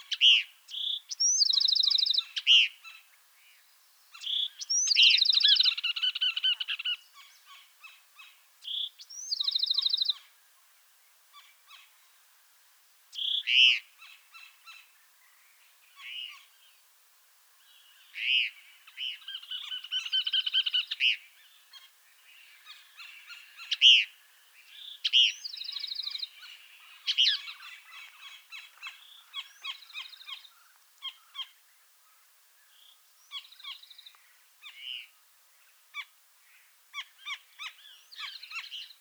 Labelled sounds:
Cassin's Kingbird (Tyrannus vociferans)